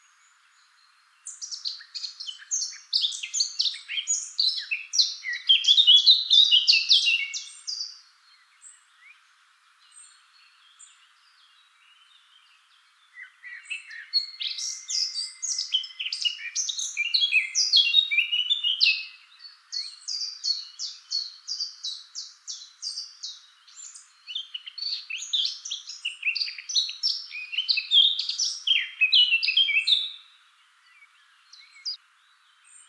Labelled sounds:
Eurasian Blackcap (Sylvia atricapilla)
- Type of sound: song